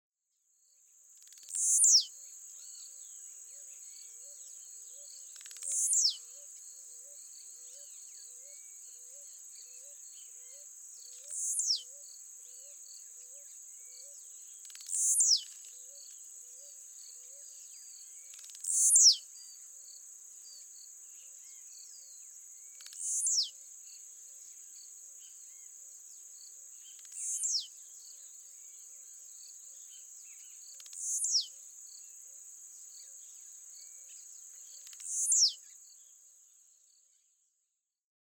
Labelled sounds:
Blue-black Grassquit (Volatinia jacarina)
- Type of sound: song
- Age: adult
- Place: El Fortín, Pijijiapan, Chiapas, Mexico
- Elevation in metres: 10
- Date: 2013-08-02 15:51